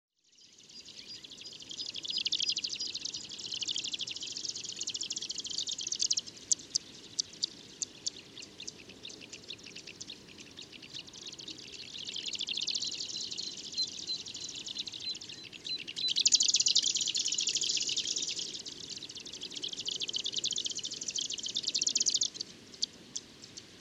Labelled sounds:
Marsh Grassbird (Helopsaltes pryeri)
- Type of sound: song
- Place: Tonegawa, Chiba Prefecture, Japan
- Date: 2015-05-16 13:00
- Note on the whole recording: song and display flight